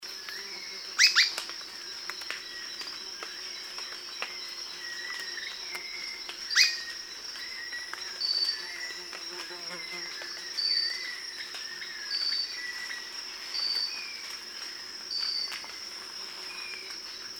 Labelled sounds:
White-throated Spadebill (Platyrinchus mystaceus)
- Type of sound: call
- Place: RPPN Frei Caneca, Jaqueira, Pernambuco, Brazil
- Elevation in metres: 400
- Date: 2004-03-22 06:12